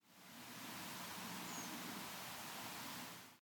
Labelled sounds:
Redwing (Turdus iliacus)
- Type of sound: nocturnal flight call
- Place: Acquapendente, Province of Viterbo, Lazio, Italy
- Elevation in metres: 400
- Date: 2023-11-18 19:30